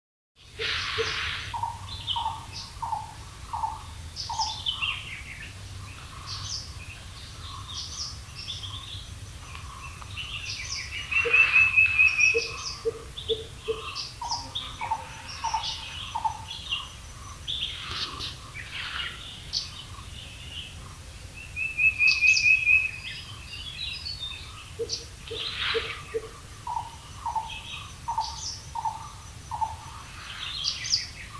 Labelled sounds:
Lesser Coucal (Centropus bengalensis)
- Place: Sirumalai, Dindigul, Tamil Nadu, India
- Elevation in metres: 1000
- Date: 2022-08-13 07:30